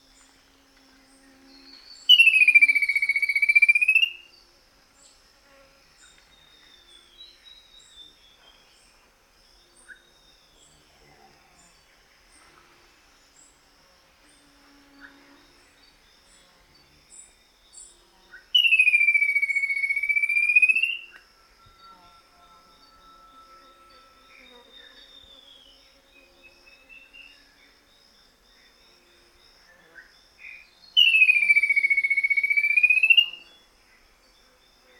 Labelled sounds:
Rufous-capped Antthrush (Formicarius colma)
- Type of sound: song
- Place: San Ignacio (near Tres Personas), José Miguel de Velasco, Departamento de Santa Cruz, Bolivia
- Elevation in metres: 260
- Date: 2020-10-27 05:52
- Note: used some noise suppression